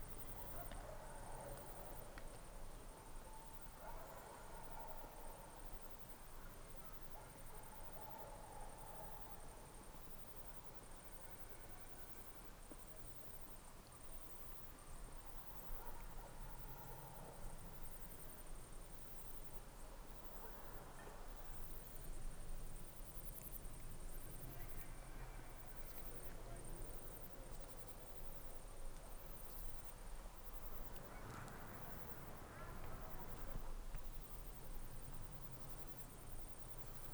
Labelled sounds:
Platycleis intermedia
- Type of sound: calling song